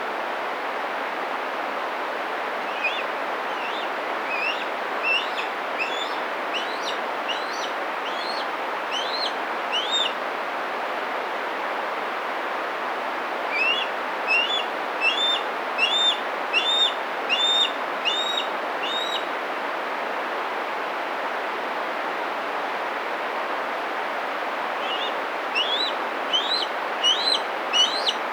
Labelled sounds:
Harris's Hawk (Parabuteo unicinctus)